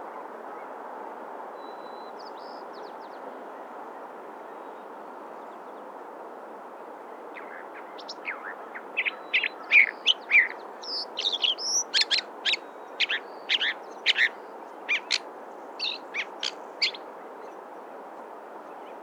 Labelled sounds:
California Thrasher (Toxostoma redivivum)
- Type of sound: song